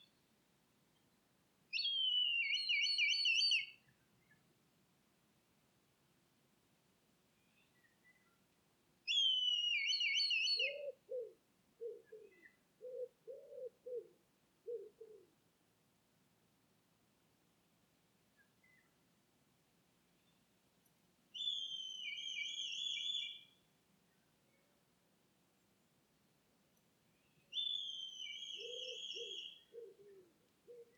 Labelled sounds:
Red Kite (Milvus milvus)
- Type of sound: call